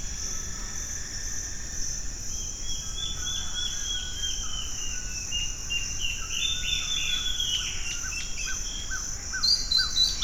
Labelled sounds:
Southern Chestnut-tailed Antbird (Sciaphylax hemimelaena)
- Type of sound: song